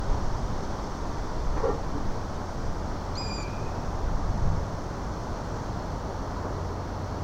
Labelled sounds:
European Golden Plover (Pluvialis apricaria)
- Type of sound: nocturnal flight call
- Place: Nationalparkzentrum Wattenmeer (near Cuxhaven), Niedersachsen, Germany
- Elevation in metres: 10
- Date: 2023-09-23 01:30